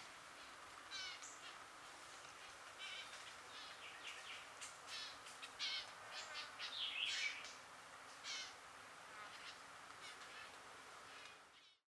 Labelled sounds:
White-eyed Vireo (Vireo griseus)